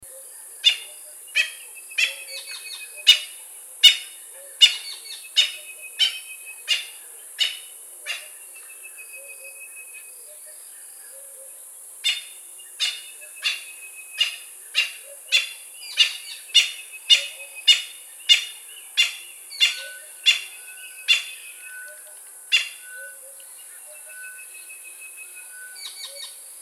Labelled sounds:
Natal Spurfowl (Pternistis natalensis)
- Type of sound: call
- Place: Mmabolela Reserve, Limpopo, South Africa
- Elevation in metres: 750
- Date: 2014-11-27 16:30
- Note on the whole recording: Recorded in gallery forest in a dry river bed on the Limpopo river